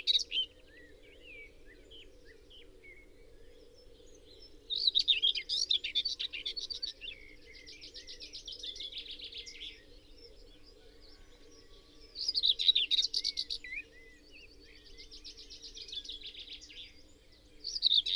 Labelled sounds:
Common Whitethroat (Curruca communis)